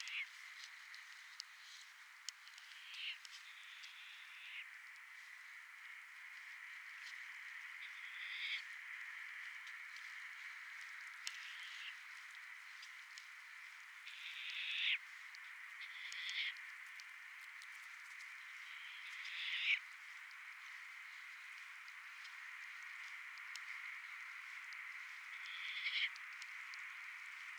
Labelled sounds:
Short-eared Owl (Asio flammeus)